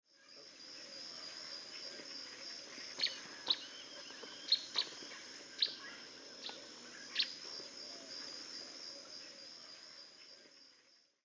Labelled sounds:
Cetti's Warbler (Cettia cetti)
- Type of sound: song
- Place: Ali Zaghifar, Dezful Khuzestan Province, Iran
- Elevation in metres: 140
- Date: 2017-04-13 07:19